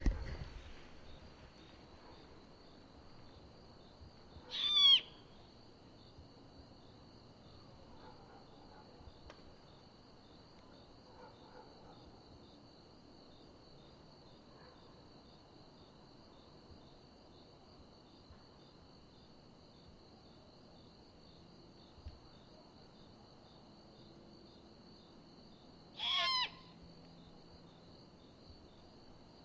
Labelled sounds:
Great Horned Owl (Bubo virginianus)
- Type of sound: begging call
- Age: juvenile
- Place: East Loma Alta Drive, Altadena, Los Angeles County, California, United States
- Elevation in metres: 460
- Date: 2016-11-03 21:29
- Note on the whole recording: Recorded in a suburban neighborhood at a distance of about 20 meters. The bird was perched atop chaparral. I've been hearing HY great horned owls in this area consistently for about two months. Equipment: Sony PCM-M10 recorder and a Sennheiser ME67 microphone. Edits to the file: none